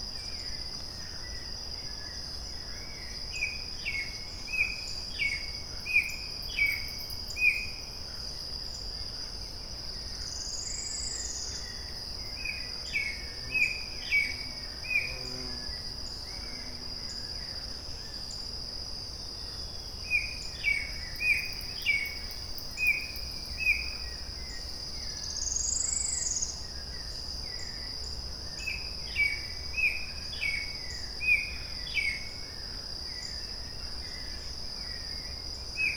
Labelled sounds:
Red-crowned Ant Tanager (Habia rubica)
- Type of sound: song